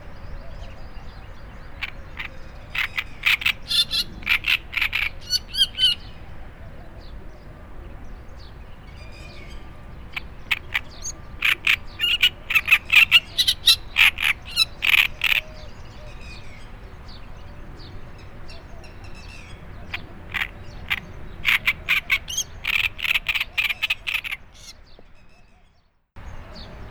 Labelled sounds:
Great Reed Warbler (Acrocephalus arundinaceus)
- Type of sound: song